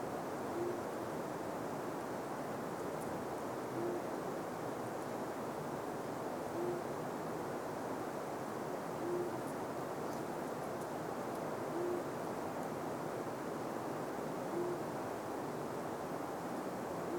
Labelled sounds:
Long-eared Owl (Asio otus)
- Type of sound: song